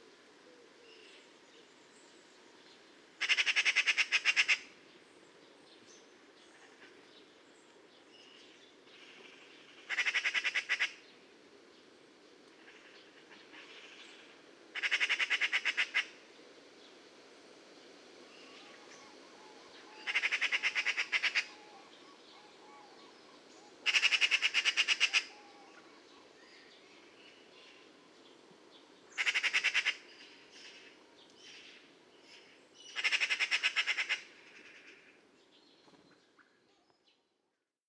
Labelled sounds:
Eurasian Magpie (Pica pica)
- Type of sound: call